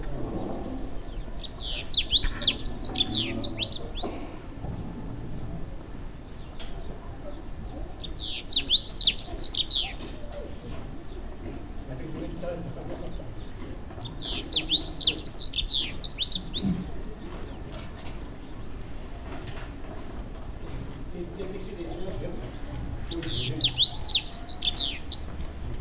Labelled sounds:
House Bunting (Emberiza sahari)
- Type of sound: song
- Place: Boumalne Dadès, Province de Tinghir, Drâa-Tafilalet, Morocco
- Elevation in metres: 1600
- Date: 2014-03-23 10:28